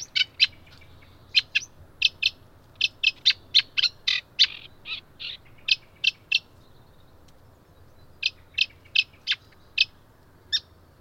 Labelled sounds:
Eurasian Reed Warbler (Acrocephalus scirpaceus)
- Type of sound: song